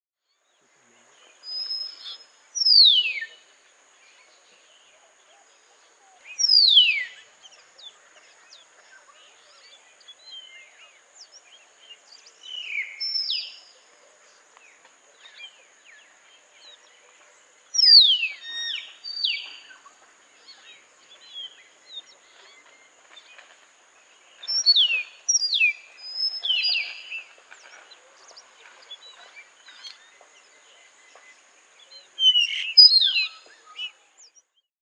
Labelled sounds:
Southern Hill Myna (Gracula indica)
- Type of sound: call
- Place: Kudawa area, Sri Lanka
- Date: 2016-03-31 16:00